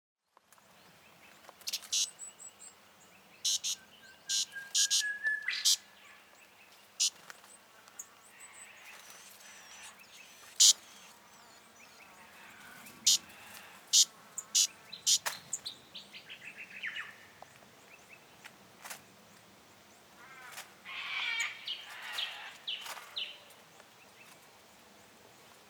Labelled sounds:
White-browed Scrubwren (Sericornis frontalis)
- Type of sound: call
- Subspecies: frontalis
- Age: adult
- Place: Goldie, Macedon Ranges Shire, Victoria, Australia
- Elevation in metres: 550
- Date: 2019-09-18 13:30
- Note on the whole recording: Adult calls while forging in garden leaf litter, nestling begging calls in background at c.9.0 sec